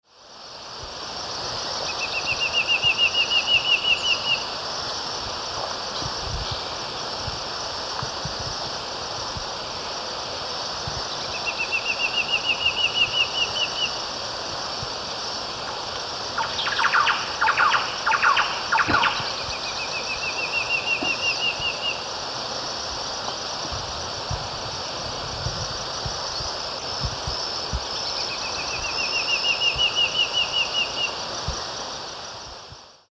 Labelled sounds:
Yellow-cheeked Becard (Pachyramphus xanthogenys)
- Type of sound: song
- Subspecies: xanthogenys
- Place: Napo: Pacto Sumaco road, Ecuador
- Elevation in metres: 1240
- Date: 2002-07-16 10:30